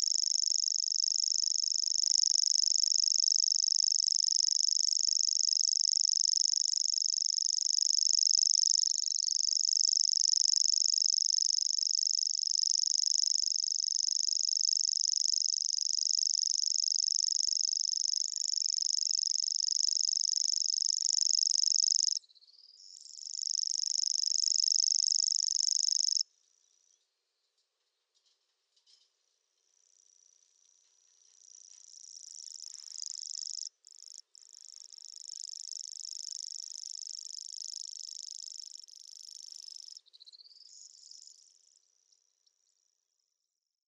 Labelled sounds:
Common Grasshopper Warbler (Locustella naevia)
- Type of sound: song